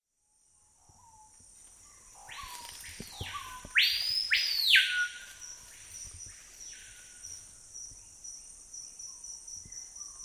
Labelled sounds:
Screaming Piha (Lipaugus vociferans)
- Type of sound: song
- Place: Napo: 'Gareno (Guaponi) Lodge', Ecuador
- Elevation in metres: 360
- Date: 2016-07-08 16:00
- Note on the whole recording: Lekking birds in terra firme forest. Several birds either side of track, calling from separated perches. One seen briefly